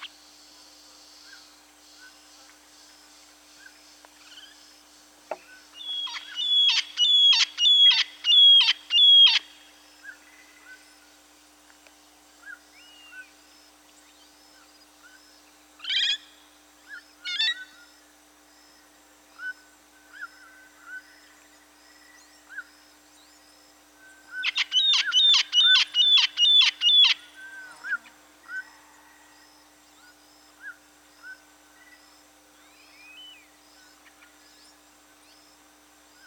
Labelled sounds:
Red-fan Parrot (Deroptyus accipitrinus)
- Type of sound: call